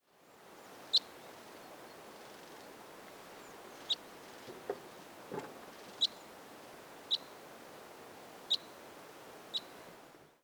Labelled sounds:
Red Crossbill (Loxia curvirostra)
- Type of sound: flight call
- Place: Sääre, Torgu vald, Saaremaa, Estonia
- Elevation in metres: 10
- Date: 2023-10-23 09:30